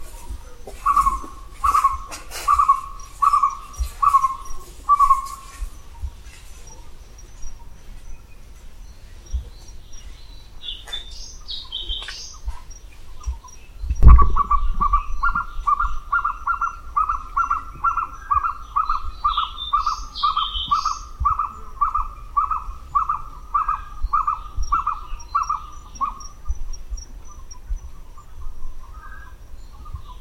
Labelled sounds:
Green-eared Barbet (Psilopogon faiostrictus)
- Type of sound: song
- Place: Nam Kading, Laos
- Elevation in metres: 500
- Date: 2015-02-03 10:30